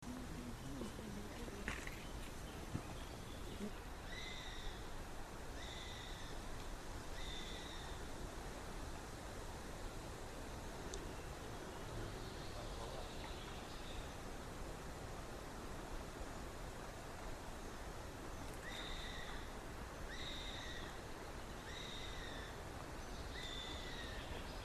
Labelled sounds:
Northern Goshawk (Accipiter gentilis)
- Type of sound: call
- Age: juvenile
- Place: Serra da Cabreira, Vieira do Minho, Braga, Portugal
- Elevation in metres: 800
- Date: 2018-07-15 12:38